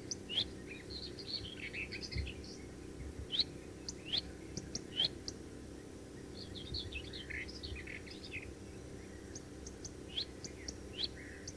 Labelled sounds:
Marsh Warbler (Acrocephalus palustris)
- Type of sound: song